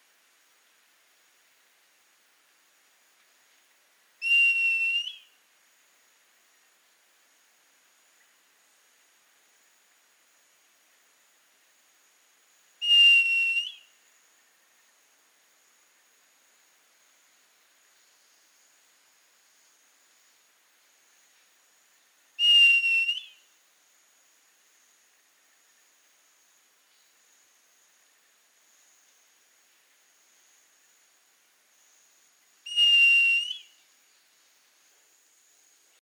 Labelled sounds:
Brown-winged Schiffornis (Schiffornis turdina)
- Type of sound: begging call